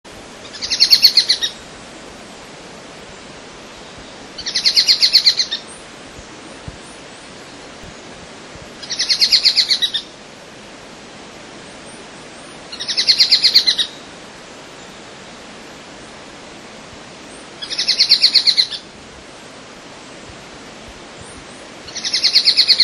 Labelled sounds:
Striped Treehunter (Thripadectes holostictus)
- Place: Suiza, Manu Road, Peru
- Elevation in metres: 2120
- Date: 2006-04-29 7:00